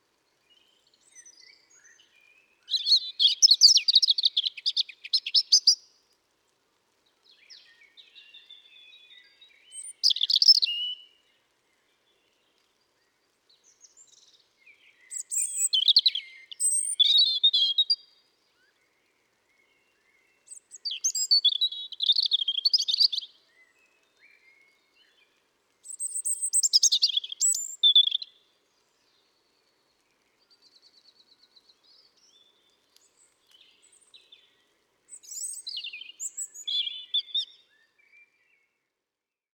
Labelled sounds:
European Robin (Erithacus rubecula)
- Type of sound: song